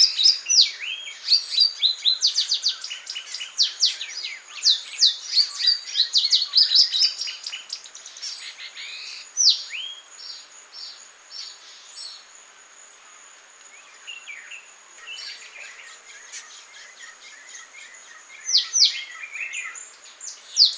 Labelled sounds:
African Pied Wagtail (Motacilla aguimp)
- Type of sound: call